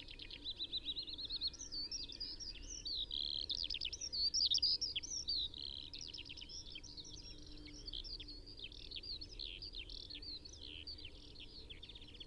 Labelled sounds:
Eurasian Skylark (Alauda arvensis)
- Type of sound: song